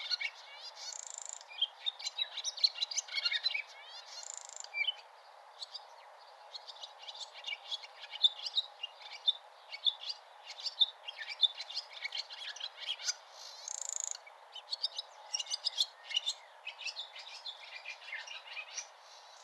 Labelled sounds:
Barn Swallow (Hirundo rustica)
- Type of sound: song